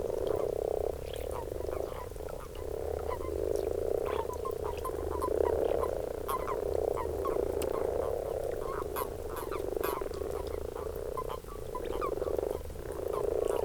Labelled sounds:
Common Frog (Rana temporaria)
- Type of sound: advertisement call